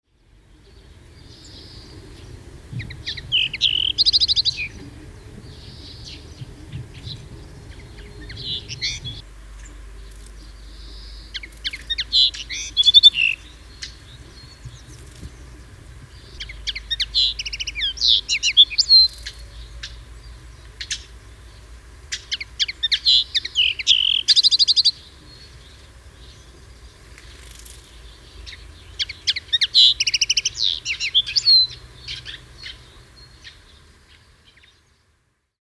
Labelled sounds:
Common Linnet (Linaria cannabina)
- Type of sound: song
- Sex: male
- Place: Hulsig St., Skagen, Frederikshavn Municipality, North Denmark Region, Denmark
- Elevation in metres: 10
- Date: 2022-04-29 14:30